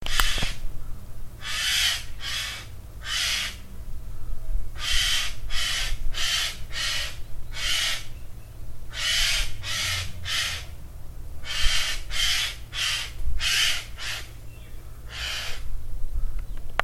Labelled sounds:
Lidth's Jay (Garrulus lidthi)
- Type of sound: call
- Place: Amami national forest Amami Island, Japan
- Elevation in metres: 100
- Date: 2014-05-30 07:00